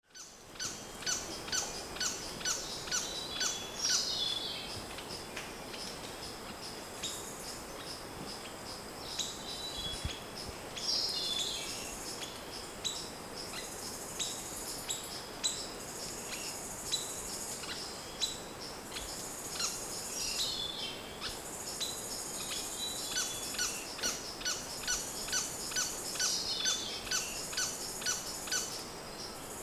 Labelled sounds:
Ochre-bellied Flycatcher (Mionectes oleagineus)
- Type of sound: call, song
- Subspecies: assimilis
- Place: Cusuco National Park, Honduras
- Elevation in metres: 1539
- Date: 2015-07-19 12:20
- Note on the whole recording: Throughout- Squeaky toy calls from start, variations at 0:09- 0:23 etc. From ridge in primary forest. Black-headed Nightingale-thrush from 0:02 (e.g. 0:10) (3+ individuals including alarm call throughout), Great Tinamou distantly (0:29), Slate-coloured Solitaire distantly (0:34), Slate-throated Whitestart (alarm) (0:38)